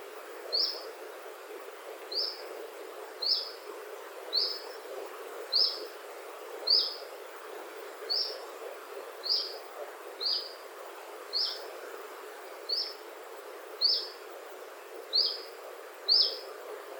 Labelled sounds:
Common Chiffchaff (Phylloscopus collybita)
- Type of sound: call